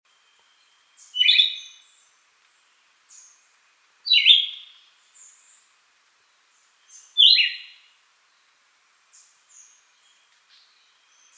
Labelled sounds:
Andean Solitaire (Myadestes ralloides)
- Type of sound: song
- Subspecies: venezuelensis
- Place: Yacambu NP, Lara, Venezuela
- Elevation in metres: 1500
- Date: 2009-02-20